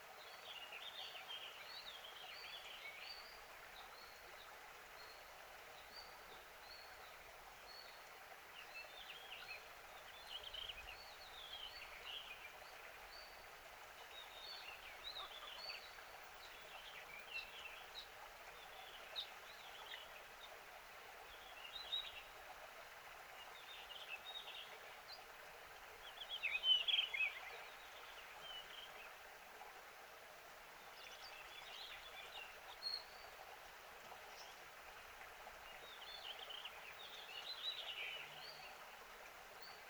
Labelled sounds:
Blue Rock Thrush (Monticola solitarius)